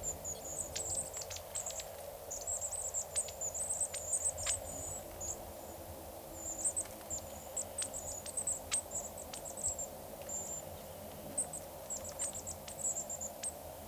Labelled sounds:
Long-tailed Tit (Aegithalos caudatus)